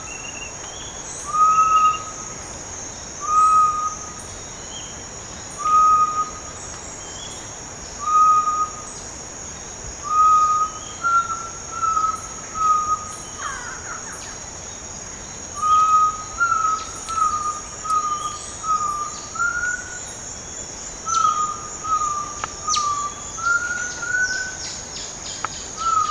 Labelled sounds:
Tawny-faced Quail (Rhynchortyx cinctus)